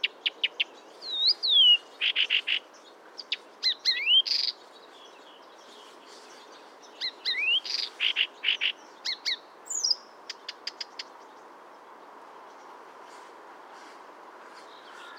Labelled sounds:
Blyth's Reed Warbler (Acrocephalus dumetorum)